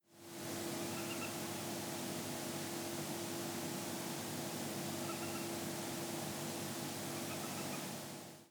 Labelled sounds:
Common Moorhen (Gallinula chloropus)
- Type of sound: nocturnal flight call
- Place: Cordes-sur-Ciel, Tarn, Occitanie, France
- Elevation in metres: 280
- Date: 2020-03-31 03:20